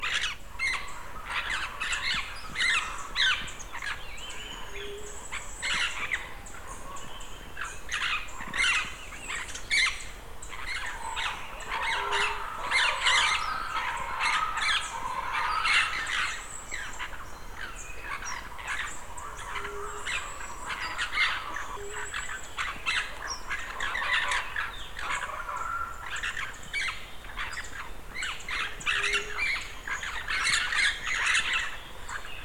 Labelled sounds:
Blood-eared Parakeet (Pyrrhura hoematotis)
- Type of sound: call
- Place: Yacambu NP, Lara, Venezuela
- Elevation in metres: 1300
- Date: 1997-03-09 11:00
- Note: ID certainty 100%. (Archiv. tape 56 side A track 18 seq. A)